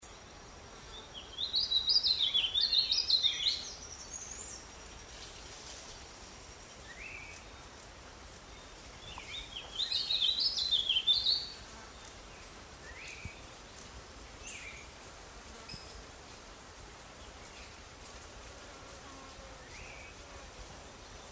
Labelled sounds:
Brown-capped Vireo (Vireo leucophrys)
- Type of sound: song
- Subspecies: josephae
- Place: El Airo, Espindola, Loja, Ecuador
- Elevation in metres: 1800
- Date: 2013-01-10 10:30